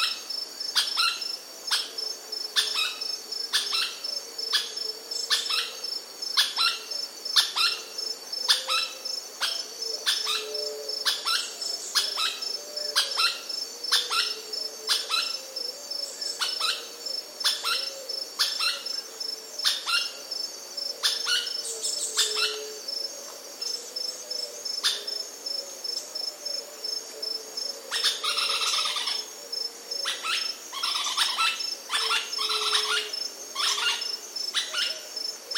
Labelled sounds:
White-eyed Foliage-gleaner (Automolus leucophthalmus)